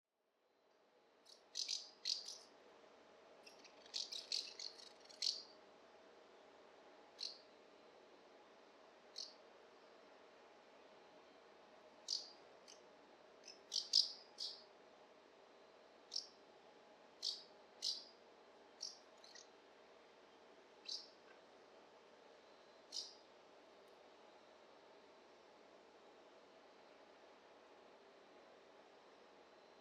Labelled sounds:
Common House Martin (Delichon urbicum)
- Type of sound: call
- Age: adult
- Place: Arrondissement de Pau (near Mourenx), Pyrénées-Atlantiques, Nouvelle-Aquitaine, France
- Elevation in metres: 110
- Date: 2023-05-11 11:02
- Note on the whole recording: In an industrial environment